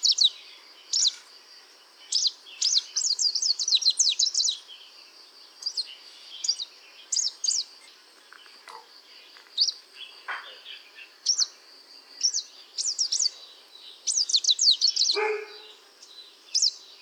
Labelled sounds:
Greenish Warbler (Phylloscopus trochiloides)